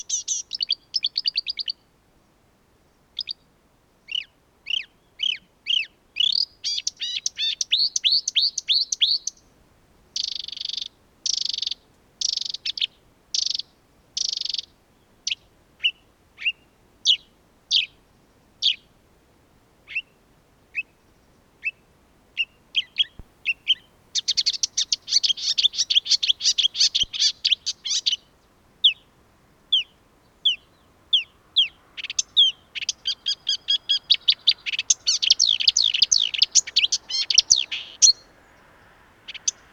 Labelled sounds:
Marsh Warbler (Acrocephalus palustris)
- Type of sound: song
- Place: Riser bro, Hobøl kommune, Østfold, Norway
- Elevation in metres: 50
- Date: 2017-06-18 00:50